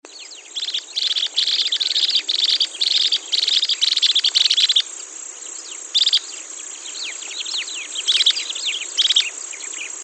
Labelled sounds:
Rufous-sided Pygmy Tyrant (Euscarthmus rufomarginatus)
- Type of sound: song
- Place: Margens da TO-134, Darcinópolis, State of Tocantins, Brazil
- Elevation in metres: 340
- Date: 2009-05-13 17:30